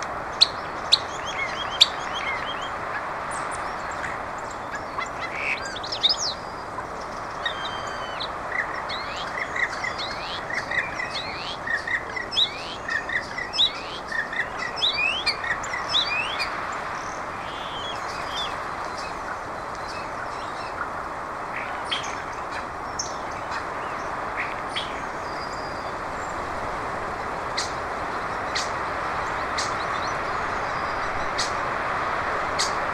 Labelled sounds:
Common Starling (Sturnus vulgaris)
- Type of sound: song